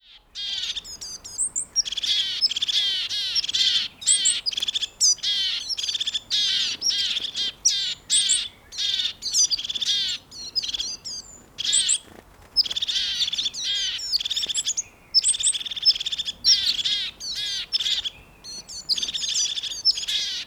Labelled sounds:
Willow Tit (Poecile montanus)
- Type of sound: alarm call
- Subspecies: montanus
- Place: Mercantour National Park (near Tende), Alpes-Maritimes, Provence-Alpes-Côte d'Azur, France
- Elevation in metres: 1700
- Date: 2015-04-14 19:00